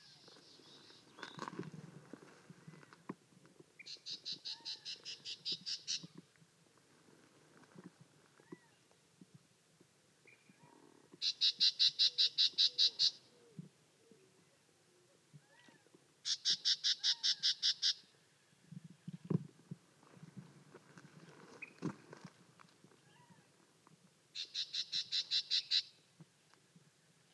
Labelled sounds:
Greater Roadrunner (Geococcyx californianus)
- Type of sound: song